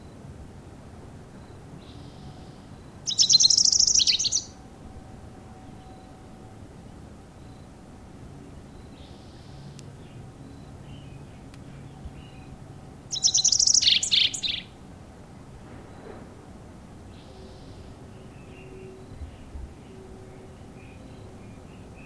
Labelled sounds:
Rufous-crowned Sparrow (Aimophila ruficeps)
- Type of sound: song